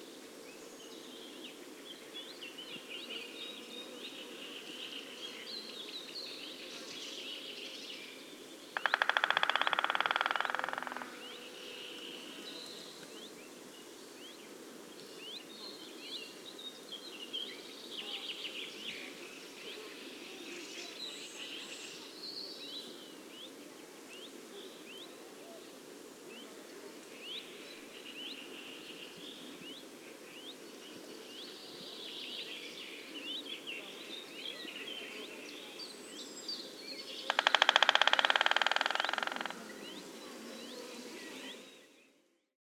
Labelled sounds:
White-backed Woodpecker (Dendrocopos leucotos)
- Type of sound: drumming